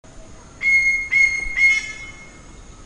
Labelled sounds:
Ringed Woodpecker (Celeus torquatus)
- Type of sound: song
- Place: Belo Monte, right bank of Rio Xingu, Pará, Brazil
- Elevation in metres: 100
- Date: 2008-04-16 07:00
- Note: in igapó forest